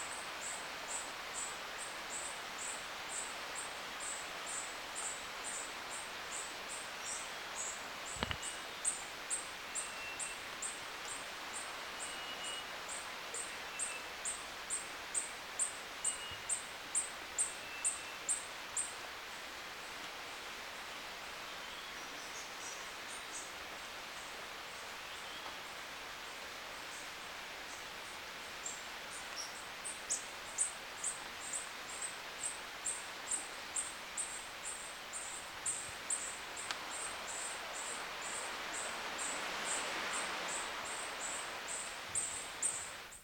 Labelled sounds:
Tawny-bellied Hermit (Phaethornis syrmatophorus)